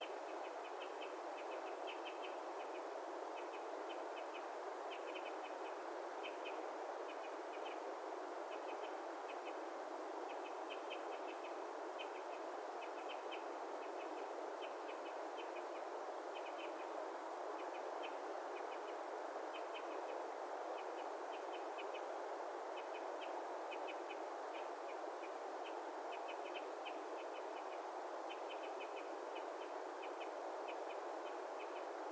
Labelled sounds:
Red Crossbill (Loxia curvirostra)
- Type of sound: call
- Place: Siebentischwald, Augsburg, Bavarian Swabia, Bavaria(katta 1), Germany
- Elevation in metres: 500
- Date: 2016-02-11 12:00